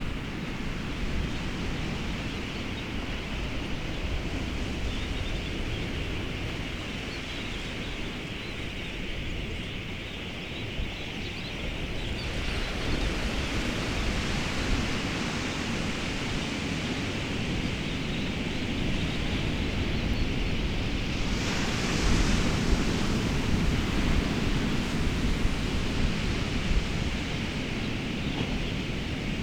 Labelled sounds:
Dunlin (Calidris alpina)
- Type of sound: call
- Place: 8th Street Jetty, Avalon, Cape May County, New Jersey, United States
- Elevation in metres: 0
- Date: 2017-01-19 12:35